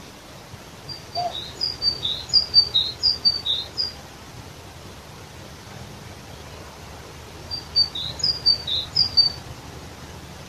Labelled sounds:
Great Tit (Parus major)
- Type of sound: song